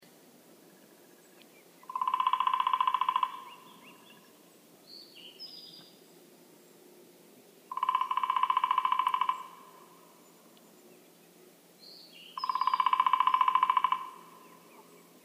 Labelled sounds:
Downy Woodpecker (Dryobates pubescens)
- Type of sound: drumming
- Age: adult
- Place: Harmony (near Panama), Chautauqua County, New York, United States
- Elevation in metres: 440
- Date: 2021-04-24 08:00
- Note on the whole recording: Low Cut Filter Used 200 Hz, Normalized to -3dB, low amount of Noise Reduction Used. Background Species: Eastern Towhee